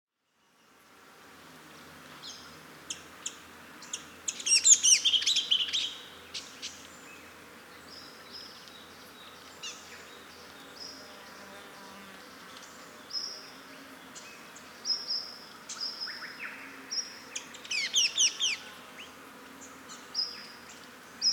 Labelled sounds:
Strong-billed Honeyeater (Melithreptus validirostris)
- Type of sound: call, song
- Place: Lune River, Huon Valley Council, Tasmania, Australia
- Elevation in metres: 50
- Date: 2020-11-19 08:00